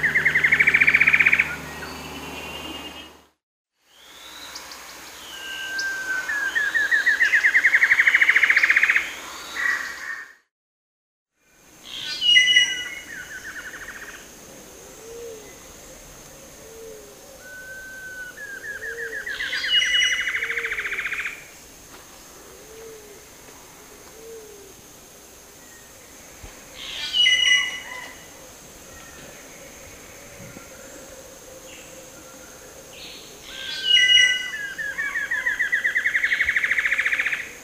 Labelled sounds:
Common Paradise Kingfisher (Tanysiptera galatea)
- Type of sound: song